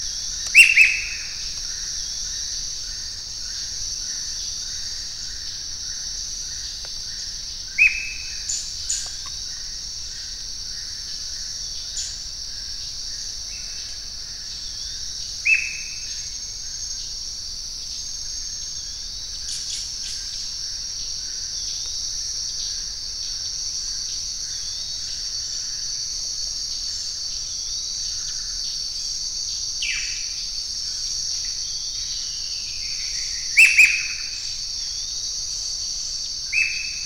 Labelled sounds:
Ivory-billed Woodcreeper (Xiphorhynchus flavigaster)
- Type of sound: call
- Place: Bonampak, Chiapas, Mexico
- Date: 2003-04-10 18:30
- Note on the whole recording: ID certainty 80%. (Archiv. tape 165 side B track 19 seq. B)